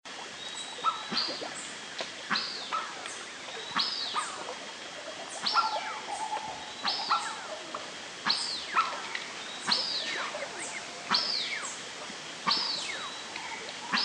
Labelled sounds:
Bare-faced Curassow (Crax fasciolata)
- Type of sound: alarm call, call
- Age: juvenile
- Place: Rio Javaezinho, Parque Estadual do Cantão, Pium, Tocantins, Brazil
- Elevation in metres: 170
- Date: 2000-01-25 8:00
- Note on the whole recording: DCB 305-4